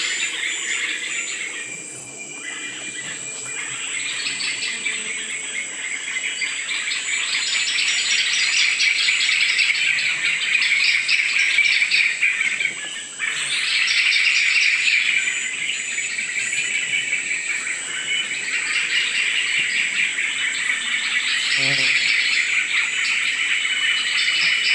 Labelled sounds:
White-fronted Nunbird (Monasa morphoeus)
- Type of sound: call